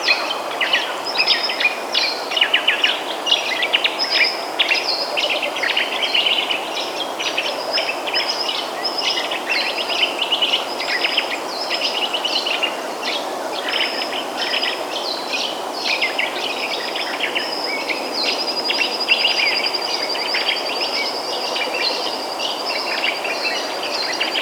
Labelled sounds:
Brown Honeyeater (Lichmera indistincta)
- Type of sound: dawn song, song
- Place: Mooloolah River NP, Sippy Downs, Queensland, Australia
- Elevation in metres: 10
- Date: 2015-07-08 06:47